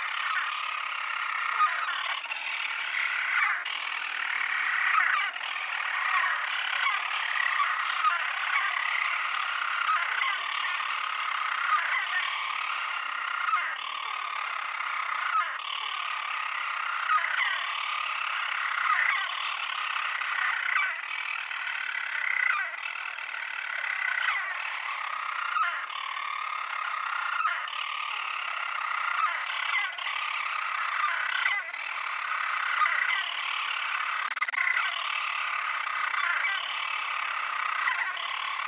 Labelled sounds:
European Storm Petrel (Hydrobates pelagicus)
- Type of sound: song